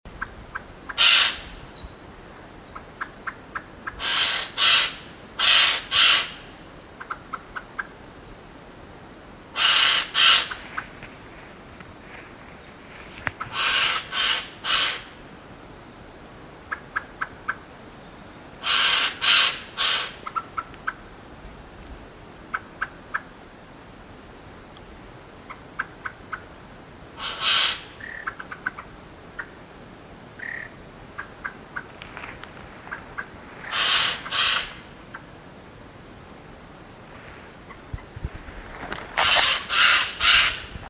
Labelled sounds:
Lidth's Jay (Garrulus lidthi)
- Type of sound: call
- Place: Mt Yuwan Junction, Amami, Japan
- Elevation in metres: 400
- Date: 2017-03-07 07:00